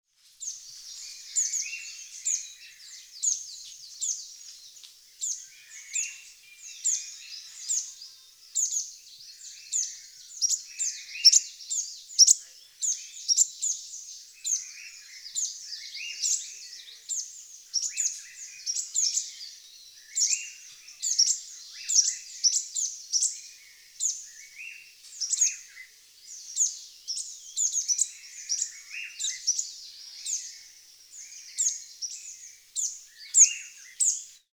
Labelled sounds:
Yellow-bellied Flowerpecker (Dicaeum melanozanthum)
- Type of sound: call
- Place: Tambon Ban Luang, Amphoe Chom Thong, Chang Wat Chiang Mai, Thailand
- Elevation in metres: 2600
- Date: 2016-03-02 08:00
- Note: Two birds calling fanaticly!